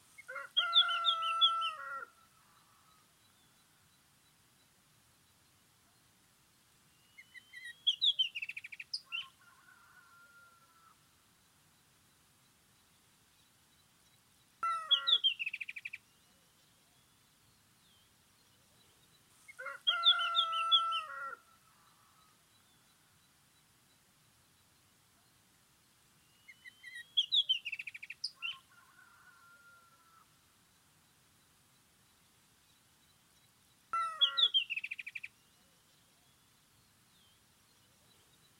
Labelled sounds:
Chestnut-vented Warbler (Curruca subcoerulea)
- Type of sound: song
- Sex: male
- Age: adult
- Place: Blue Crane Route Local Municipality, Western District, Eastern Cape, South Africa
- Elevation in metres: 850
- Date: 2020-02-24 06:30
- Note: Bird was perched in bush singing its song, There is also a rooster in the background crowing